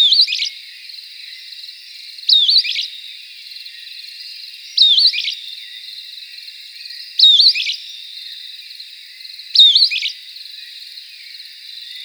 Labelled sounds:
Sulphur-bellied Flycatcher (Myiodynastes luteiventris)
- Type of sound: dawn song